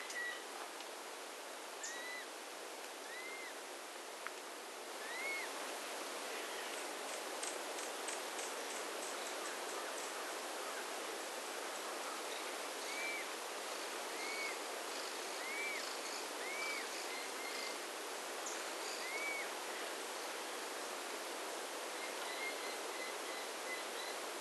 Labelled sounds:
Jamaican Pewee (Contopus pallidus)
- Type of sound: call
- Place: Burnt Hil, Trelawny, Jamaica
- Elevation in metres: 500
- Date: 2014-02-09 15:00
- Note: Sound amplified and noise <300 Hz filtered out